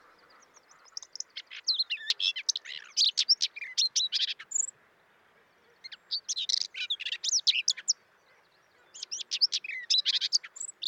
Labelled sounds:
Common Whitethroat (Curruca communis)
- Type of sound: imitation, song
- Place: Wicklow, County Wicklow, Ireland
- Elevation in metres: 0
- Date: 2022-05-02 07:30